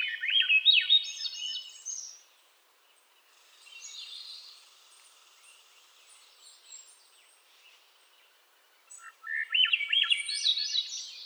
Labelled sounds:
Swainson's Thrush (Catharus ustulatus)
- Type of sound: song